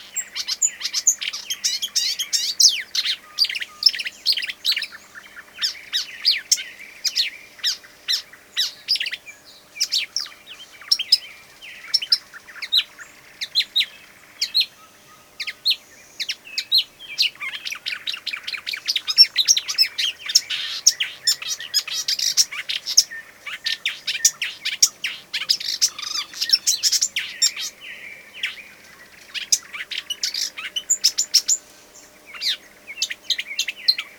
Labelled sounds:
Marsh Warbler (Acrocephalus palustris)
- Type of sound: song